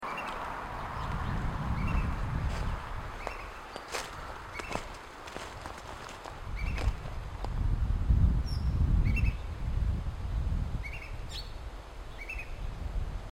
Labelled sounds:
Little Eagle (Hieraaetus morphnoides)
- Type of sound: flight call
- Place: Eynesbury, Victoria, Australia
- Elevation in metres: 100
- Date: 2014-07-27 14:00
- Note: A bird calling in flight over a forest